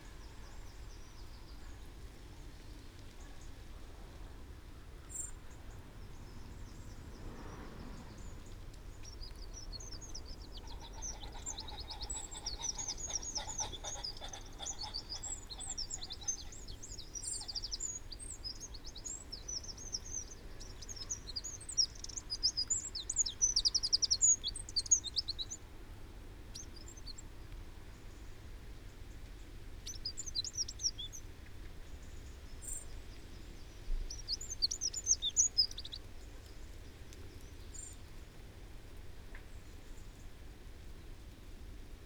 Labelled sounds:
Eurasian Wren (Troglodytes troglodytes)
- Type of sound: song